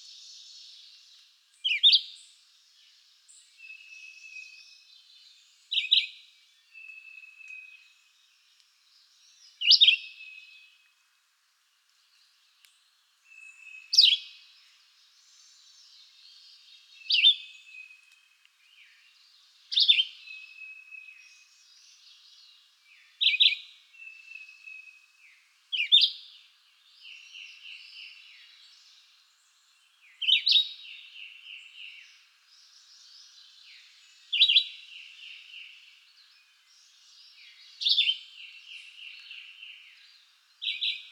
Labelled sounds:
Red-eyed Vireo (Vireo olivaceus)
- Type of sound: song